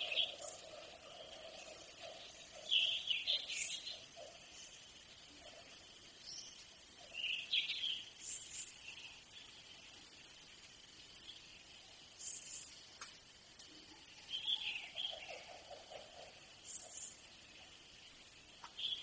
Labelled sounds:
Yellow-rumped Flycatcher (Ficedula zanthopygia)
- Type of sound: song